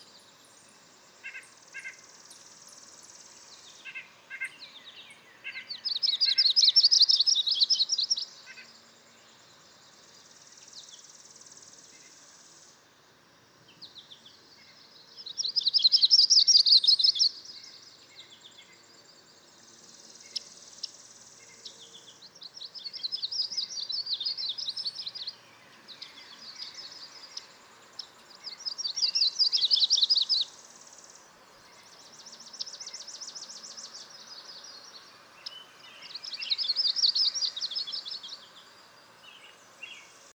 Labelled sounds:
Myrtle Warbler (Setophaga coronata)
- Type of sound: song